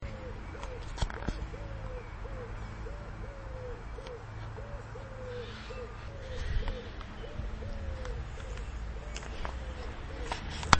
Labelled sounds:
Eurasian Collared Dove (Streptopelia decaocto)
- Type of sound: song
- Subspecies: decaocto
- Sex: male
- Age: adult
- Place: Gmina Kęty (near Kęty), Powiat oświęcimski, Małopolskie, Poland
- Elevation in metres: 280
- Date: 2021-05-28 12:50